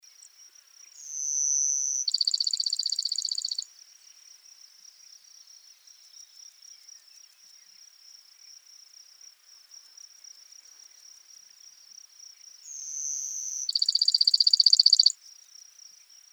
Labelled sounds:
Brewer's Sparrow (Spizella breweri)
- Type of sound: song
- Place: Grasslands National Park of Canada (near Val Marie), Division No. 4, Saskatchewan, Canada
- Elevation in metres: 800
- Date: 2014-06-07 08:39
- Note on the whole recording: very faintly about about 2:02 one can hear another bird giving the typical song, which I never did manage to record here (this variant song was given by other individuals I did not record) 3rd recording of this individual